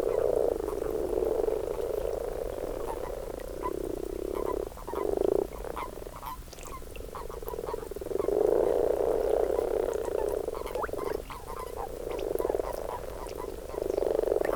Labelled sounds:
Common Frog (Rana temporaria)
- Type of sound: advertisement call